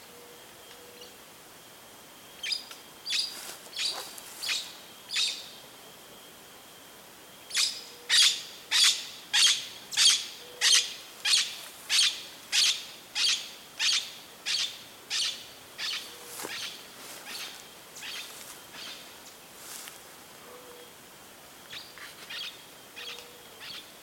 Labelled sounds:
Blue-headed Parrot (Pionus menstruus)
- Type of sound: song
- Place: Remedios, Antioquia, Colombia
- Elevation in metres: 600
- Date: 2016-03-04 10:00
- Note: A flock of about 15 individuals flying above the canopy on forest edge i a large tract of lowland tropical forest. Recording distance was 10 meters